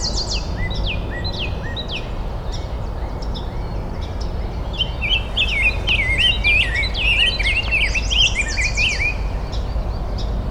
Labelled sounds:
Rose-breasted Grosbeak (Pheucticus ludovicianus)
- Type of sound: song